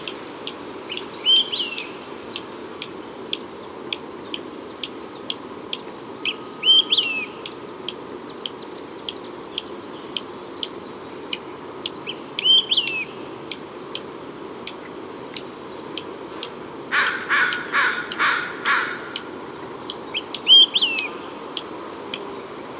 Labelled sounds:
Olive-sided Flycatcher (Contopus cooperi)
- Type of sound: song
- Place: Olympia, Thurston County, Washington, United States
- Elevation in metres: 60
- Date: 2019-05-05 10:19
- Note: Vocalizations coming from mid level in a large Douglas fir. Urban setting. Normalized to -3 dB